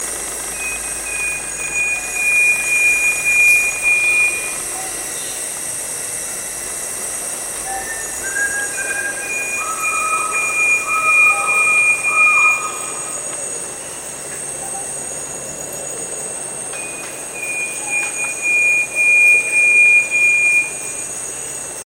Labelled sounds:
Blue Jewel-babbler (Ptilorrhoa caerulescens)
- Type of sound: song
- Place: Near Kiunga, Westen Province, Papua New Guinea
- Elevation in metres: 35
- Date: 2008-08-26 15:20